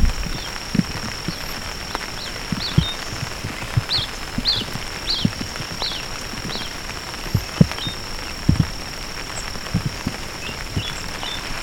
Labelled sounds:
Forbes's Mannikin (Lonchura forbesi)
- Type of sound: song